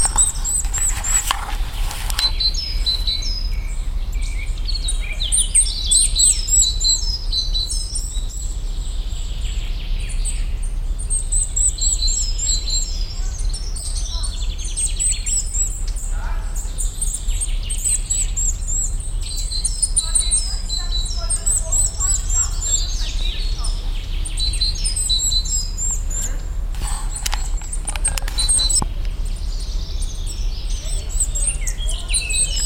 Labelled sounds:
Eurasian Nuthatch (Sitta europaea)
- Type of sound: call
- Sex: female, male
- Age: juvenile
- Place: Palangos miesto savivaldybė (near Palanga), Palangos miesto savivaldybė, Klaipėda County, Lithuania
- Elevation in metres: 10
- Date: 2014-06-04 14:36
- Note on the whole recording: Conifer woodland, planted; canopy at some 30-35 m. Undergrowth with other native plants not dense. Behind beach dunes. There was a family of 4 individuals, possibly 2-3 juveniles with 1-2 adults, the calls are very much like contact calls, they were moving along together keeping contact all the time